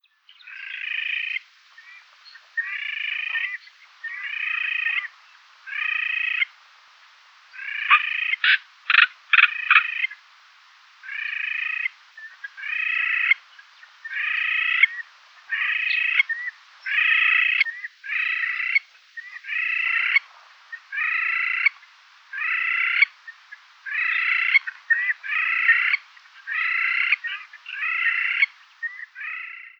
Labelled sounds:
Crowned Lapwing (Vanellus coronatus)
- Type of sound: call
- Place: Lichtenburg, Ngaka Modiri Molema, North West, South Africa
- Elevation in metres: 1500
- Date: 2019-07-13 08:30